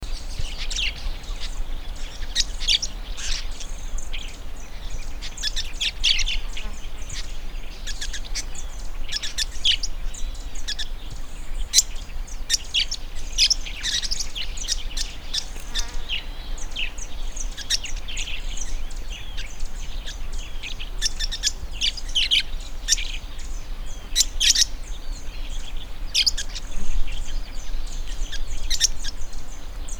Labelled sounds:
Grey-headed Lovebird (Agapornis canus)
- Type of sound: call, song
- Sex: female, male
- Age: adult
- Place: Montagne des Français, Madagascar
- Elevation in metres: 320
- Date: 2021-05-08 09:20